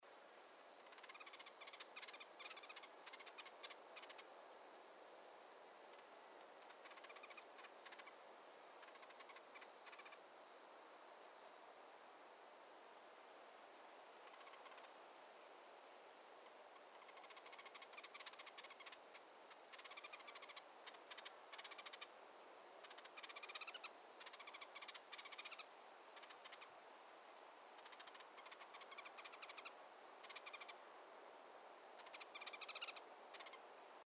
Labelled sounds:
Rufous-crowned Sparrow (Aimophila ruficeps)
- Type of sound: call
- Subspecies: scottii
- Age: juvenile
- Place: South Fork Cave Creek Canyon, Chiricahua Mountains, Cochise County, Arizona, United States
- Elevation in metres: 1600
- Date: 2012-06-21 09:47
- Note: trills of juveniles, fledged, with adults